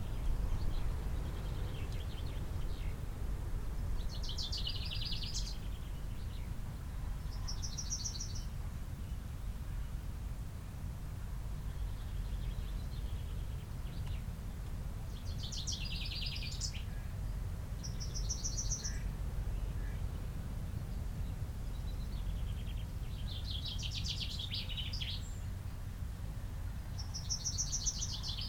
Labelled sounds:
Common Chaffinch (Fringilla coelebs)
- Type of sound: song